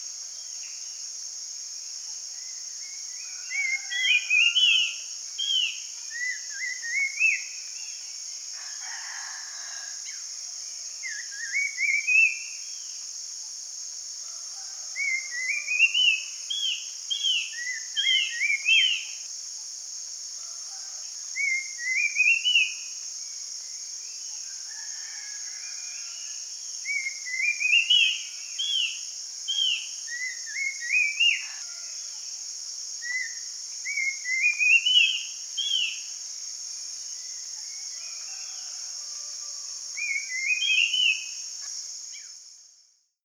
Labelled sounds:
Sulawesi Babbler (Pellorneum celebense)